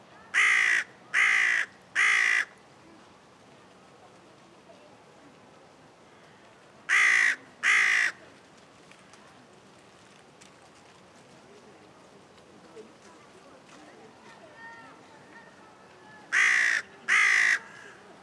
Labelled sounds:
Carrion Crow (Corvus corone)
- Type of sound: call
- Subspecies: corone
- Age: adult
- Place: Jardin des Plantes, Paris, Paris, Île-de-France, France
- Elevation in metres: 40
- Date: 2019-12-08 15:00
- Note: W070 in territorial display even though they are roost territory. Distance: <5m Equipment: Tascam DR-100mkIII + Sennheiser ME66/K6 + Rycote Super Softie Edits: none